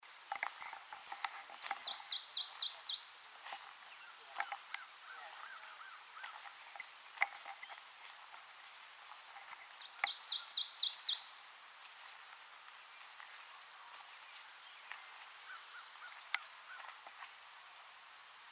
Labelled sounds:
Indigo Bunting (Passerina cyanea)
- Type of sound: song
- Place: Draper Twin Lake Park, Oakland County, Michigan, United States
- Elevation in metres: 280
- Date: 2016-06-22 09:00
- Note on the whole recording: Repetitive song. Same bird as XC329042. Editing: High-pass filter, cutoff frequency 1kHz, some amplification. Equipment: Olympus WS-822 digital recorder with Audio-technica ATR 6550 shotgun